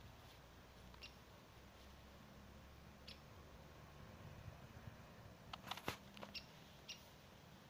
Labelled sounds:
Great Spotted Woodpecker (Dendrocopos major)
- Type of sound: call
- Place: Valjevo, Serbia
- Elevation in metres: 200
- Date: 2017-10-07 14:18
- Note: Habitat: suburban. Recording was not altered in any way